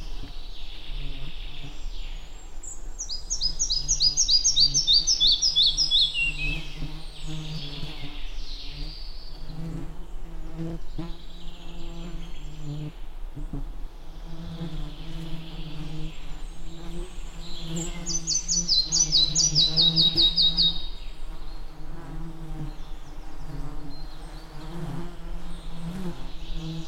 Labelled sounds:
Red-breasted Flycatcher (Ficedula parva)
- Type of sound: song